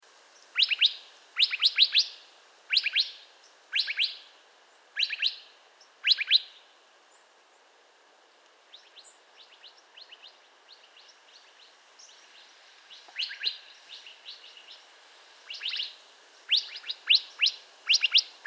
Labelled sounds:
Curve-billed Thrasher (Toxostoma curvirostre)
- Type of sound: dawn calling, dawn song
- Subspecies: celsum
- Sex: male
- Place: Portal, Arizona, United States
- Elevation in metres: 1400
- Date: 2020-10-12 05:57
- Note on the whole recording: first calling except for about five seconds missed at the start, two primary birds (and one of those most of that), plus other, more distant birds, then very quiet dawn singing (typically short)from the primary bird in the second half after 3:20; a few other types of calls at times, e.g., after 0:24; fairly complete of dawn vocalizing